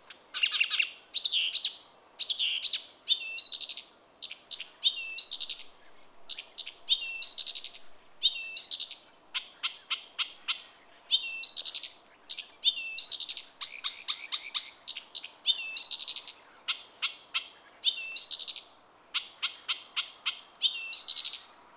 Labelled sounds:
Blyth's Reed Warbler (Acrocephalus dumetorum)